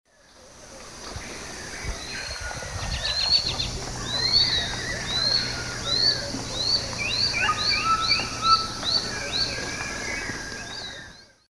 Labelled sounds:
Lanceolated Monklet (Micromonacha lanceolata)
- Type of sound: song
- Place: Napo: Guaponi (Gareno) Lodge', 76 road km E of Puerto Napo, right bank of Río Napo, Ecuador
- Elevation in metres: 480